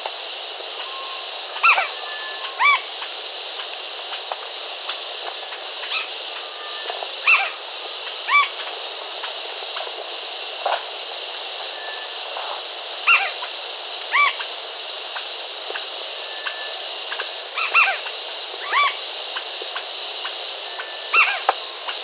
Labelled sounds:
Plain-crowned Spinetail (Synallaxis gujanensis)